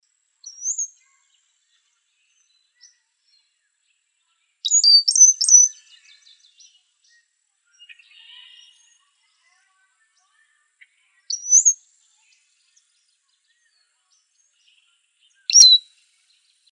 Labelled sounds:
Brown-headed Cowbird (Molothrus ater)
- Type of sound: song
- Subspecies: obscurus
- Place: San Bernardino National Wildlife Refuge, Cochise County, Arizona, United States
- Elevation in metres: 1100
- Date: 2015-04-30 11:30
- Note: several types of song from a male half way up in a cottonwood (perched)